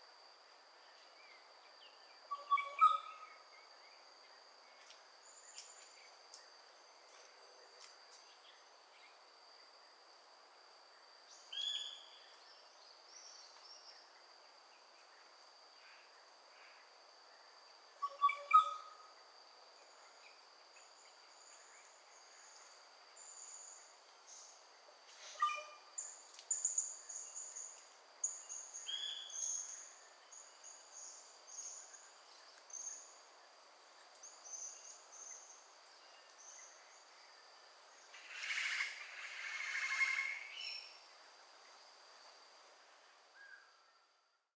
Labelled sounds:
Malayan Black Magpie (Platysmurus leucopterus)